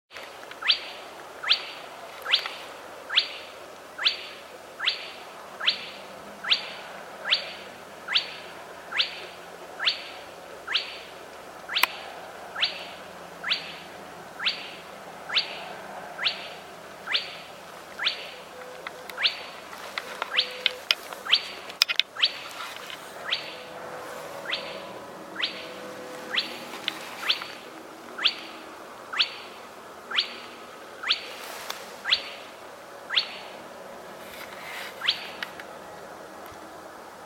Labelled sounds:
Spotted Crake (Porzana porzana)
- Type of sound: song
- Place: Ribe, Esbjerg Municipality, Region Syddanmark, Denmark
- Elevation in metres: 0
- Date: 2011-04-12 01:00